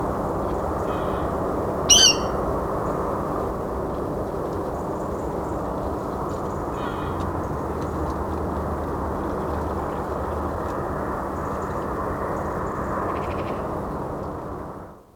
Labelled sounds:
Water Rail (Rallus aquaticus)
- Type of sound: call
- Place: Fairburn Ings, North Yorkshire, England, United Kingdom
- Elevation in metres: 10
- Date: 1995-12-24